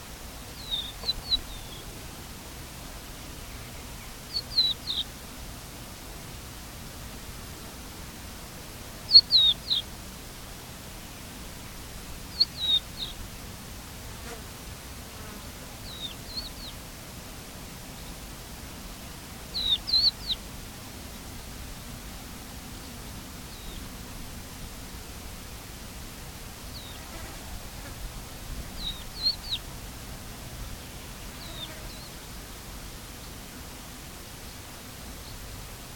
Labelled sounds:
Crested Lark (Galerida cristata)
- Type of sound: call